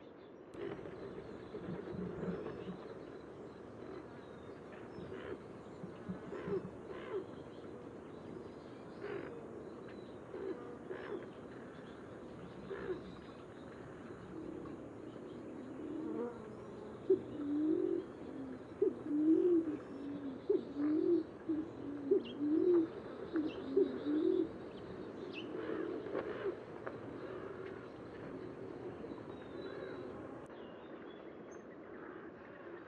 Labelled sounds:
Band-tailed Pigeon (Patagioenas fasciata)